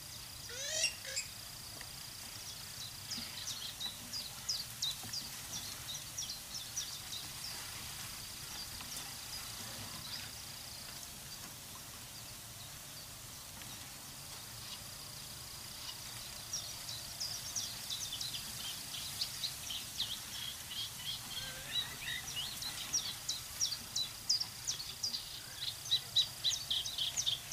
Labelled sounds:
African Reed Warbler (Acrocephalus baeticatus)
- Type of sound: song